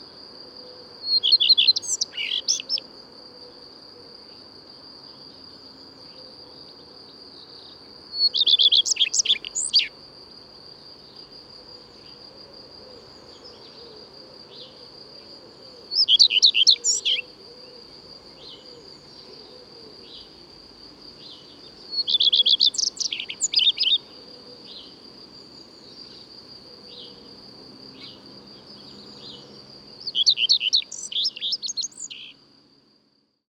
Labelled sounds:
Common Redstart (Phoenicurus phoenicurus)
- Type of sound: song